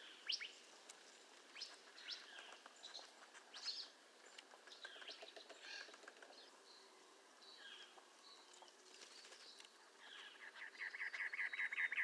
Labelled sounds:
Acorn Woodpecker (Melanerpes formicivorus)
- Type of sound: call